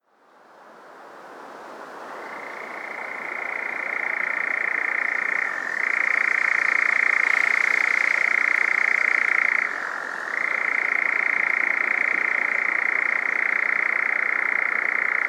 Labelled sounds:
European Nightjar (Caprimulgus europaeus)
- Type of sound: song
- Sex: male
- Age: adult
- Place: Schiermonnikoog, Schiermonnikoog, Friesland, Netherlands
- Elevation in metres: 10
- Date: 2020-07-05 22:45